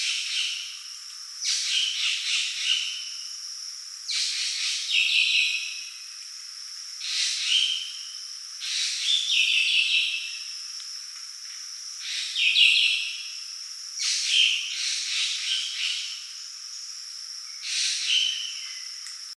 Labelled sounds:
Balicassiao (Dicrurus balicassius)